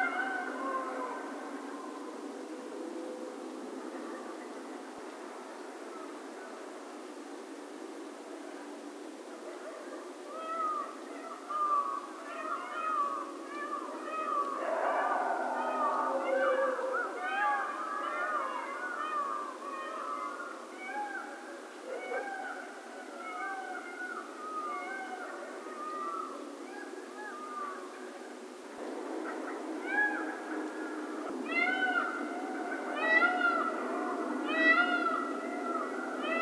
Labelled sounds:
Indian Peafowl (Pavo cristatus)
- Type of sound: call